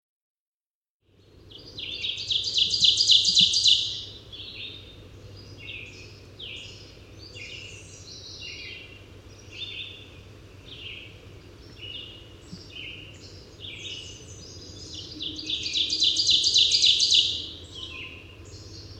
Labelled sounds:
Ovenbird (Seiurus aurocapilla)
- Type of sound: song
- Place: Beatton Provincial Park, British Columbia, Canada
- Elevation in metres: 700
- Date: 2018-06-16 06:00